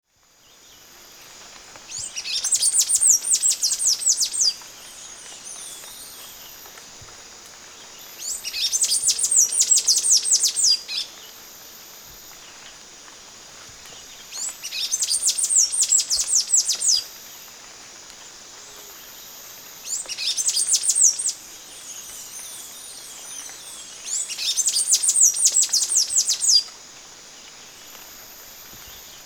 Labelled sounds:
Palm Tanager (Thraupis palmarum)
- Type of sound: song
- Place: Saint-Georges, piste de Saut Maripa, French Guiana
- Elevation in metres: 40
- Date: 2011-09-18